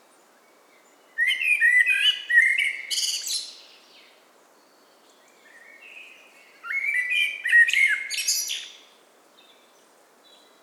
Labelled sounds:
Common Blackbird (Turdus merula)
- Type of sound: song